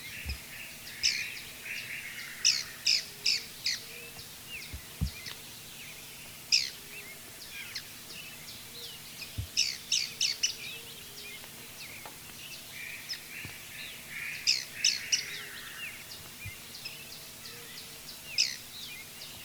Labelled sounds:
Sclater's Tyrannulet (Phyllomyias sclateri)
- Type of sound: dawn song